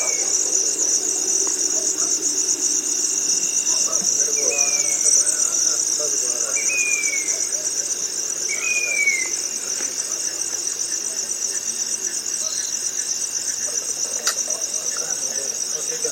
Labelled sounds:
Grey-bellied Cuckoo (Cacomantis passerinus)
- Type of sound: song
- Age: adult
- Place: Mayureshwar Sanctuary, Pune, Maharashtra, India
- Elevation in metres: 650
- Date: 2016-06-07 00:51